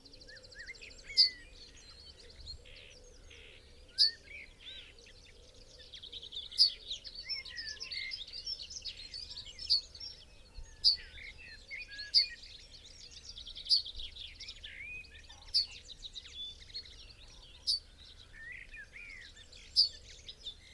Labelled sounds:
Yellowhammer (Emberiza citrinella)
- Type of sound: song